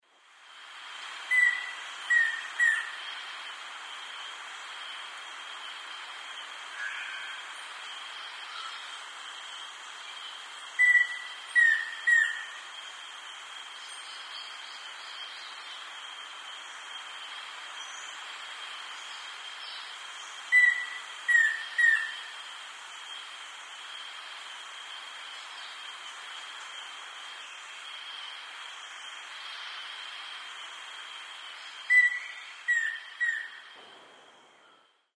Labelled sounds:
Black-faced Antthrush (Formicarius analis)
- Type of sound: song
- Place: Selva Negra, Nicaragua
- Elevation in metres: 0